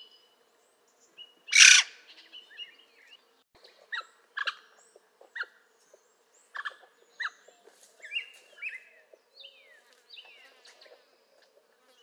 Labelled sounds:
Black-throated Magpie-Jay (Calocitta colliei)
- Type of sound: call